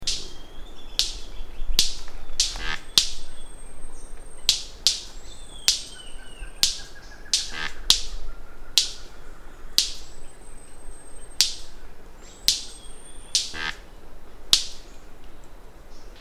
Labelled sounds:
White-bearded Manakin (Manacus manacus)
- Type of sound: wing snaps
- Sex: male
- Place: Reserva Ecológica de Guapi Açu (REGUA), RJ, Brazil
- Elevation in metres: 30
- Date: 2014-08-06 08:20
- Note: Loud wing snaps from displaying bird ~10m from mic in low vegetation near Brown trail